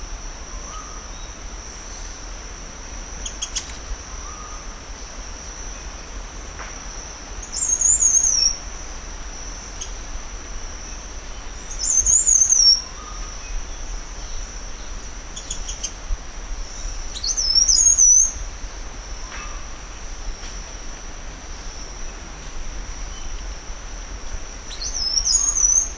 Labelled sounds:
Yellow-breasted Warbler (Phylloscopus montis)